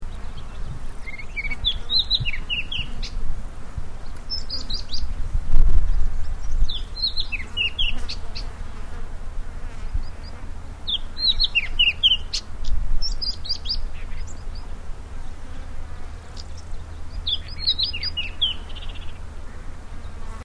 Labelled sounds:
Chestnut-vented Warbler (Curruca subcoerulea)
- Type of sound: Song
- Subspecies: subcoerulea
- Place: West Coast National Park, Langebaan, South Africa
- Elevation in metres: 10
- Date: 2009-11-03 08:42